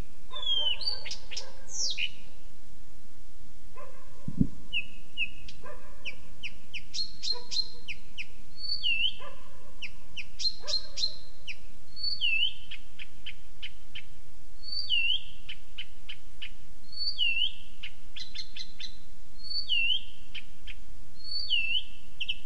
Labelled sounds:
Blyth's Reed Warbler (Acrocephalus dumetorum)
- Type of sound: song